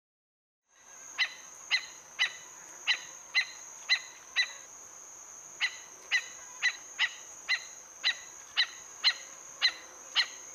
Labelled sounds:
Black-necked Stilt (Himantopus mexicanus)
- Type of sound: call
- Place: National Key Deer Refuge, No Name Key, Monroe Co., Florida, United States
- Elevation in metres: 0
- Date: 2014-05-25 08:59
- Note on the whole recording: hidden in pond behind mangroves, with wading birds